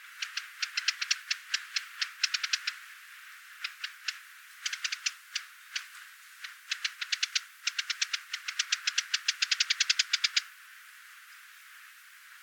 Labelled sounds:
Sardinian Warbler (Curruca melanocephala)
- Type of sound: alarm call
- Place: La Palme, Aude, Languedoc-Roussillon, France
- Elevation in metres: 40
- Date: 2017-04-16 14:00